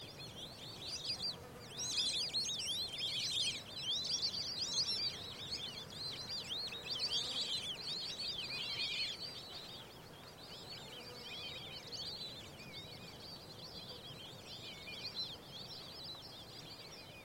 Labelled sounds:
White-faced Whistling Duck (Dendrocygna viduata)
- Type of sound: flight call
- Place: Grand-Bassam, Sud-Comoé, Ivory Coast
- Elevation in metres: 0
- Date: 2017-01-11 10:30
- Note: Calls from a flock of about 30 birds